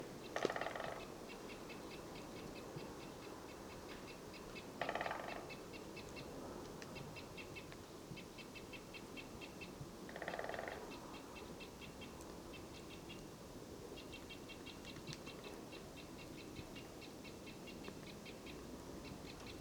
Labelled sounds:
Great Spotted Woodpecker (Dendrocopos major)
- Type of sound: drumming
- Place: Bois-d'Amont, Jura, Bourgogne-Franche-Comté, France
- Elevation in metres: 1200
- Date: 2021-01-01 08:00